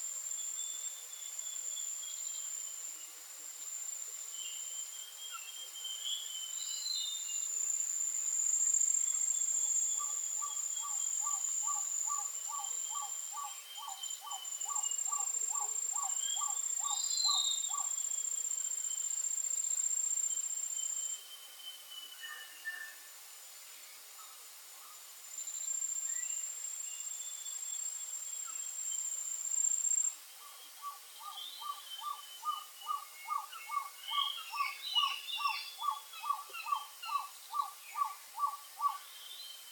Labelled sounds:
Black-tailed Trogon (Trogon melanurus)
- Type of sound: song